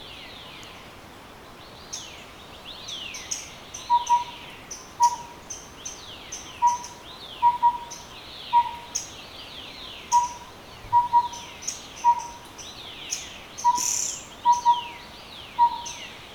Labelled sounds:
Collared Owlet (Taenioptynx brodiei)
- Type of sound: song